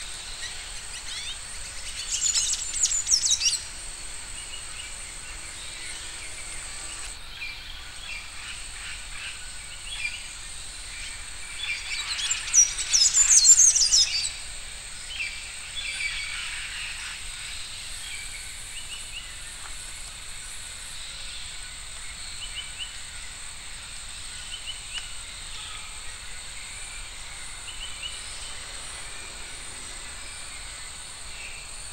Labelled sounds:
Palm Tanager (Thraupis palmarum)
- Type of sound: song
- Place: Balneario Subucual, Sucre, Venezuela
- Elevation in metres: 0
- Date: 2003-07-30 16:30
- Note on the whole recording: ID certainty 100%. (Archiv. tape 174 side A track 30 seq. A)